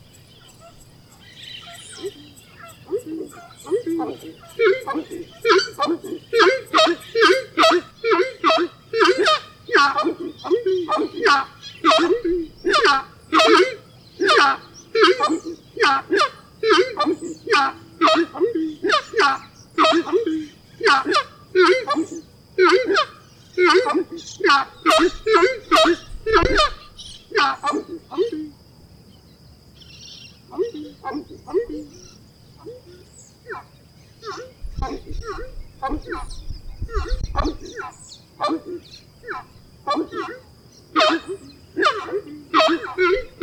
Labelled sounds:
Horned Screamer (Anhima cornuta)
- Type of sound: song
- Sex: female, male
- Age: adult
- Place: Setor Samambaia, mata seca, perto da UFG-Agronomia, Goiânia-Goiás, Brazil
- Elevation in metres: 750
- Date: 2021-02-12 6:48